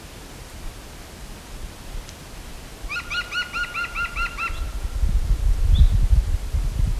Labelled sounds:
European Green Woodpecker (Picus viridis)
- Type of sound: song
- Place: Östra Röde, Krokom Municipality, Jämtlands län, Sweden
- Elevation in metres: 360
- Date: 2023-05-07 16:48